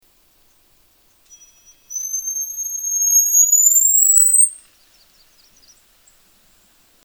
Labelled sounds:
Masked Fruiteater (Pipreola pulchra)
- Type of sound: song
- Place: Bosque Shollet, Villa Rica-Oxapampa Road, Pasco, Peru
- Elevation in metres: 2200
- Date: 2011-09-28 07:30
- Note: natural vocalization; song from a male bird, with a female nearby